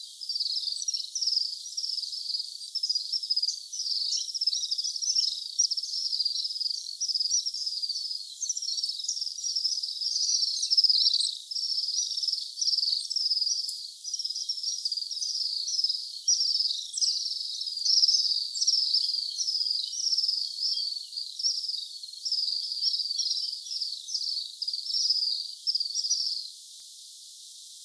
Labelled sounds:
Little Swift (Apus affinis)
- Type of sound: flight call
- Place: Arusha, Arusha, Arusha Region, Tanzania
- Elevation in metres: 1500
- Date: 2018-06-08 17:30